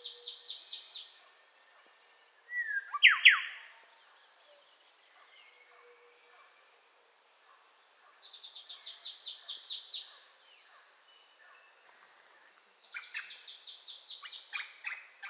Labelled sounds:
Black-throated Antbird (Myrmophylax atrothorax)